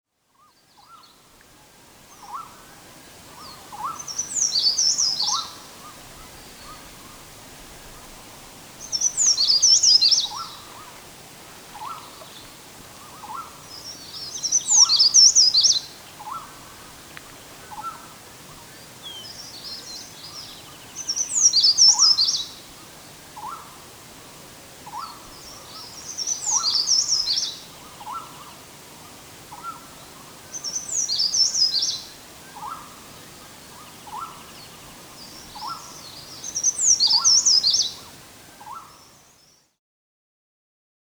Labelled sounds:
Kloss's Leaf Warbler (Phylloscopus ogilviegranti)
- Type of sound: song
- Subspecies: klossi
- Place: Ta Nung Valley, Vietnam
- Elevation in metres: 1400